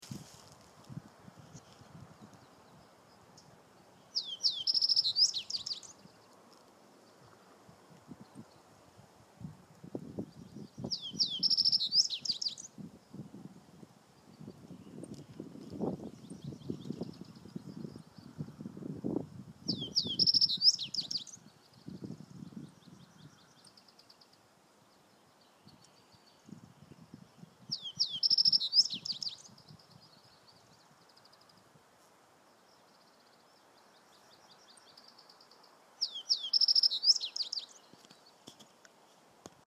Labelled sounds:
Yellow-eyed Junco (Junco phaeonotus)
- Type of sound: song
- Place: Incinerator Ridge, Mount Lemmon, United States
- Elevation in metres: 2400
- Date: 2015-06-07 09:30